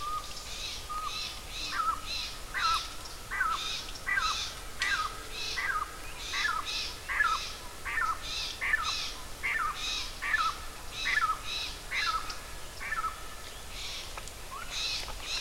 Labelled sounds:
Long-tailed Wood Partridge (Dendrortyx macroura)
- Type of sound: song